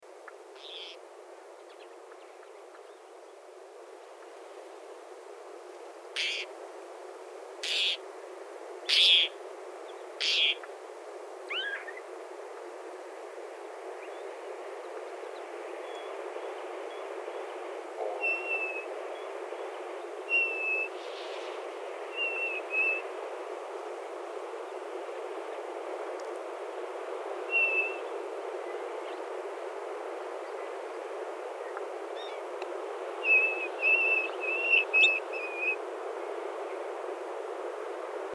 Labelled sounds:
Isabelline Wheatear (Oenanthe isabellina)
- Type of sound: flight call, song
- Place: Gobi Gurvansaikhan National Park, Khankhongor, Umnugovi, Mongolia
- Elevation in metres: 2300
- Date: 2013-05-11 08:00
- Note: The first part of the recording is a short flight song made from the pinnacle of a large boulder on an otherwise bare slope - presumably the male